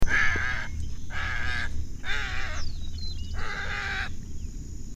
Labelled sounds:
Little Blue Heron (Egretta caerulea)
- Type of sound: call
- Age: adult
- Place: Ochopee, Collier County, Florida, United States
- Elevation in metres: 0
- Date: 2022-02-26 08:32